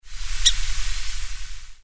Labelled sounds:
Black-crested Finch (Lophospingus pusillus)
- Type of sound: song
- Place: San Jose de Las Salinas, Tulumba, Cordoba, Argentina
- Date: 2007-03-06